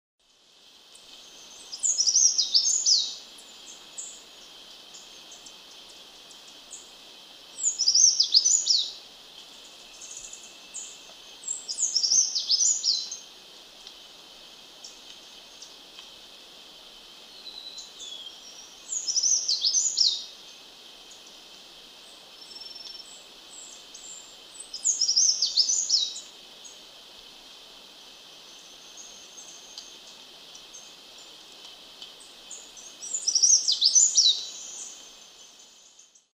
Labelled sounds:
Choco Vireo (Vireo masteri)
- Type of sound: song
- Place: Esmeraldas: Río Negro Chico, S of Alto Tambo, Ecuador
- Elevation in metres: 1100